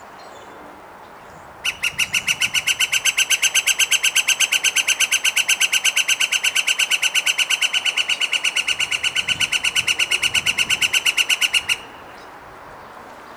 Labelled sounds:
Northern Flicker (Colaptes auratus)
- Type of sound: song
- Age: adult
- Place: Lafayette, Boulder County, Colorado, United States
- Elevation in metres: 1600
- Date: 2021-05-05 08:45
- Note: A Northern Flicker singing from a cottonwood near the Walmart SuperCenter. Didn't put my binocs up to get a subspecies ID. When the bird flushed, it was lower-case red-shafted